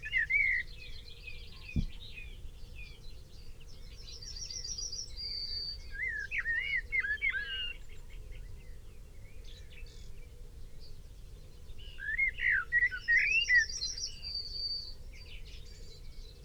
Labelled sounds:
Common Blackbird (Turdus merula)
- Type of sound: song